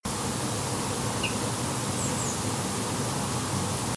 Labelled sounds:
Eurasian Blue Tit (Cyanistes caeruleus)
- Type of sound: call
- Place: Amersfoort, Graaf Janlaan, Utrecht, Netherlands
- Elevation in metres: 10
- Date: 2018-11-18 09:00